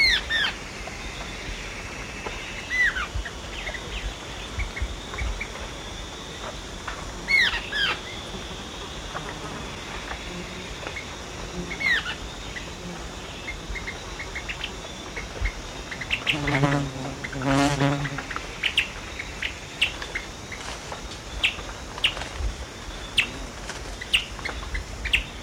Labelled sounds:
Western Fire-eye (Pyriglena maura)